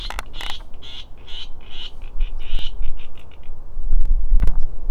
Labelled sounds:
Virginia Rail (Rallus limicola)
- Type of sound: call
- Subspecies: limicola
- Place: 5 (near Coushatta), Red River Parish, Louisiana, United States
- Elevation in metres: 40
- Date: 2013-12-31 14:10
- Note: Just after XC215681 Although playback checked, was used only during first Sora cuts, clapping only afterward (although using it earlier possibly still affecting behavior/vocality later)